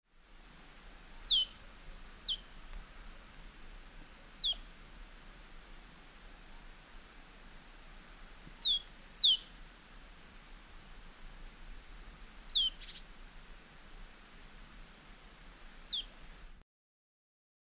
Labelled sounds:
Marsh Tit (Poecile palustris)
- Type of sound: call
- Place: Gmina Lipowiec Kościelny, mławski, mazowieckie, Poland
- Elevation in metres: 130
- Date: 2018-11-24 09:00